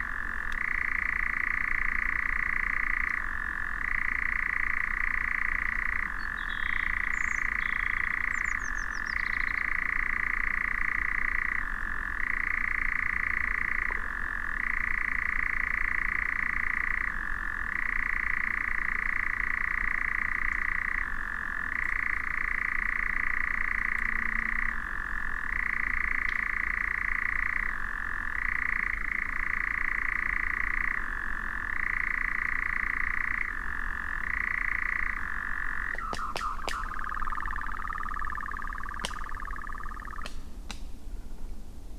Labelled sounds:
European Nightjar (Caprimulgus europaeus)